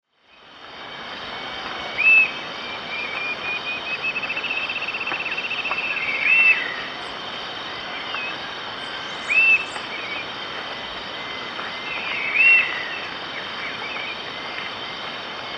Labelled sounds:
Coppery-chested Jacamar (Galbula pastazae)
- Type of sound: call, song
- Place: Zamora-Chinchipe: Isimanchi area, Ecuador
- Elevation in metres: 1140
- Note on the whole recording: Moore et al. 2013: Bird Sounds of Ecuador DVD Pair at nest